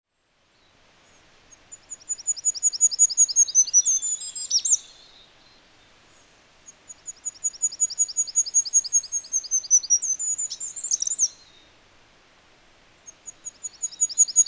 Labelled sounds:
Goldcrest (Regulus regulus)
- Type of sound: song
- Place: Bolshoy Mamai, Buryatiya Republits, Russian Federation
- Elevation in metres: 480
- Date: 2017-06-21 06:00
- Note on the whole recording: Songs from a bird singing from near the top of tall conifers, in response to playback